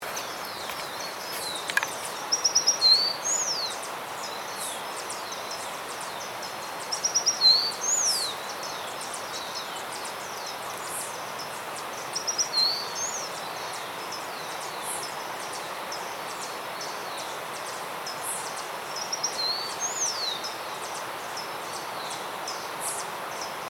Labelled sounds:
Rufous-collared Sparrow (Zonotrichia capensis)
- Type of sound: song
- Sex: male
- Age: adult
- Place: Hotel Savegre, San Gerardo de Dota, San José, Costa Rica
- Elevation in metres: 2200
- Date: 2020-12-13 05:30
- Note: About 8m away in manicured gardens on forest edge